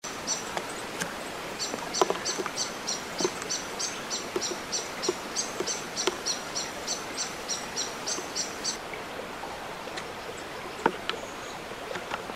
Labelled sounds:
Grey Fantail (Rhipidura albiscapa)
- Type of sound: call
- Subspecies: albiscapa
- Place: South Bruny Island, TAS, Australia
- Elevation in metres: 20
- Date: 2015-02-10 08:00